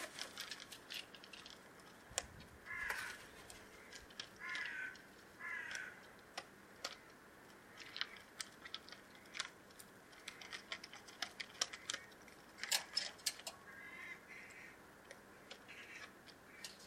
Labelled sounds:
Hooded Crow (Corvus cornix)